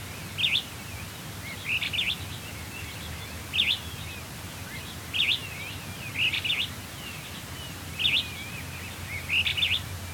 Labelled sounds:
White-crested Elaenia (Elaenia albiceps)
- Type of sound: dawn song